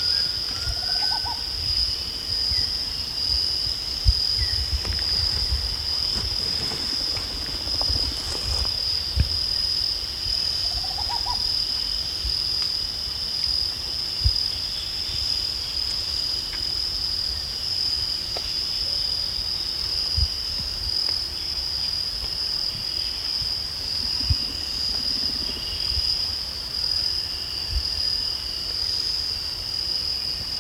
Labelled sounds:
Tropical Screech Owl (Megascops choliba)
- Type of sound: song